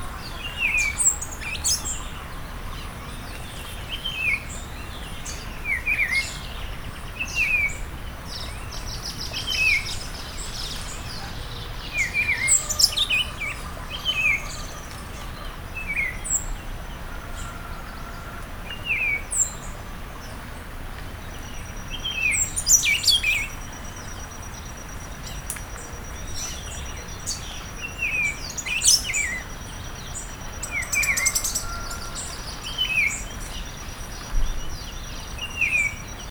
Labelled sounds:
Buff-throated Saltator (Saltator maximus)
- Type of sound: song